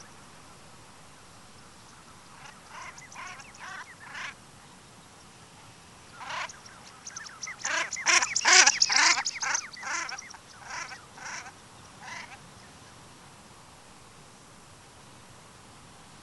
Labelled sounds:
Common Shelduck (Tadorna tadorna)
- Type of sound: nocturnal flight call
- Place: Coddstown, Wexford, County Wexford, Ireland
- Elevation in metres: 0
- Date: 2022-05-04 02:00